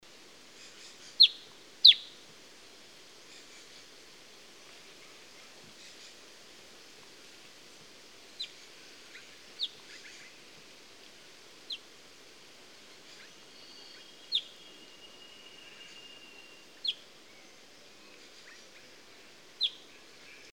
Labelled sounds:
Amethyst Sunbird (Chalcomitra amethystina)
- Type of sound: call
- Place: Mwekera College Forest, Copperbelt Province, Zambia
- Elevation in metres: 1200
- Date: 2021-12-09